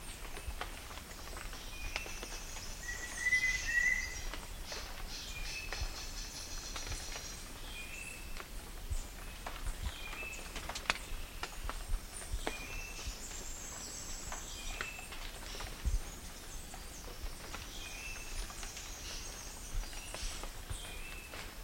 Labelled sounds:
Yellow-breasted Antpitta (Grallaria flavotincta)
- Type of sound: song
- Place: Ricaurte, RN La Planada, Narino, Colombia
- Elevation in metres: 2000
- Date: 2004-08-08 6:27